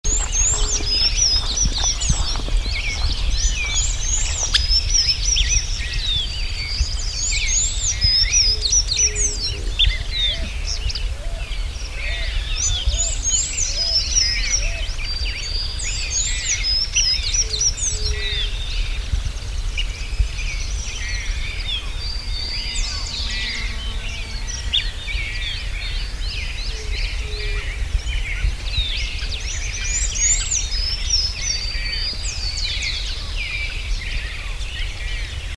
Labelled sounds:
Sayaca Tanager (Thraupis sayaca)
- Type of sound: song
- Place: Santiago del Estero: Destacamento Aybal, PN Copo, Argentina
- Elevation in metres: 160
- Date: 2021-11-12 06:21